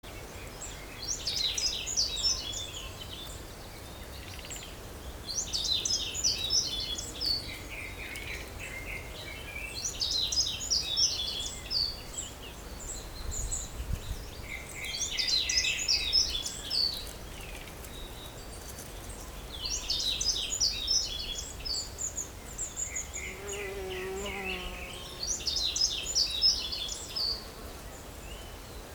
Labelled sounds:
Yellow-throated Bunting (Emberiza elegans)
- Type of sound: song
- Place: Khasanskiy rayon, Primorskiy kray, Russian Federation
- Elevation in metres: 130
- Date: 2016-05-18 10:00